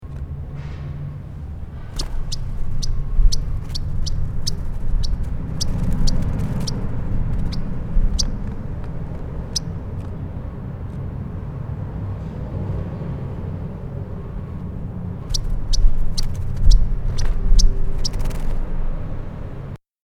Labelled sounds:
Audubon's Warbler (Setophaga auduboni)
- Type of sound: call
- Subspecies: auduboni
- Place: MEX, Oax, oaxaca Jardin Botanico, Mexico
- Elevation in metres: 1670
- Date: 2010-10-31
- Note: in studio